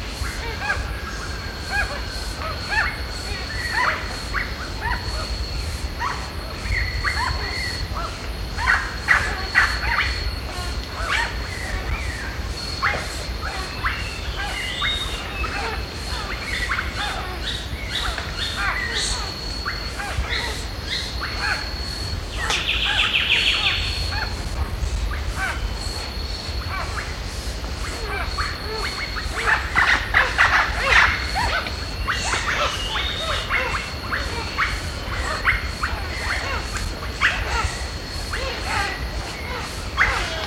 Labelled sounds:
Russet-backed Oropendola (Psarocolius angustifrons)
- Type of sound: call